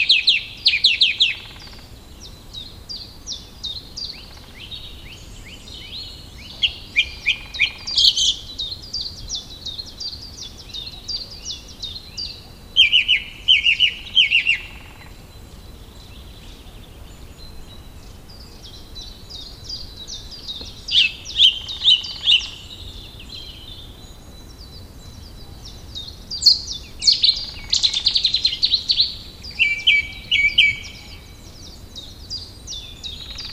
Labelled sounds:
Song Thrush (Turdus philomelos)
- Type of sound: song